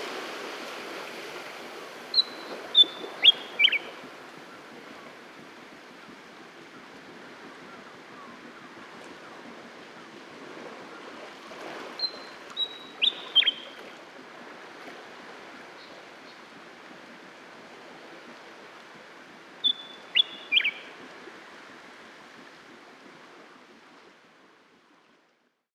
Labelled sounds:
Willie Wagtail (Rhipidura leucophrys)
- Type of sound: song